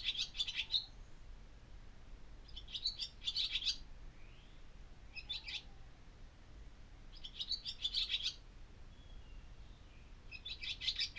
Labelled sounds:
Barn Swallow (Hirundo rustica)